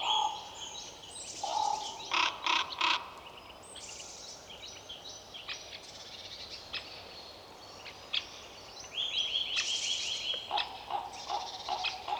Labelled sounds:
Northern Raven (Corvus corax)